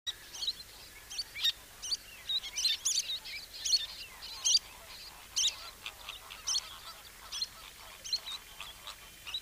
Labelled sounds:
Little Tern (Sternula albifrons)
- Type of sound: begging call, flight call
- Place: salinas de bonanza, sanlúcar de barrameda, cádiz, andalucía, Spain
- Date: 2016-08-07